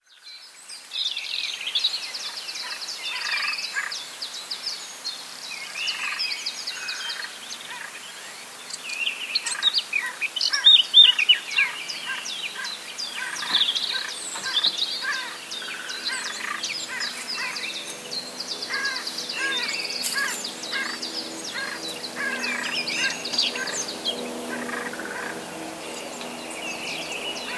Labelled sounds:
Eurasian Jay (Garrulus glandarius)
- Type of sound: call
- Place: Les Sagnes, France
- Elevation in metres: 1000
- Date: 2011-03-04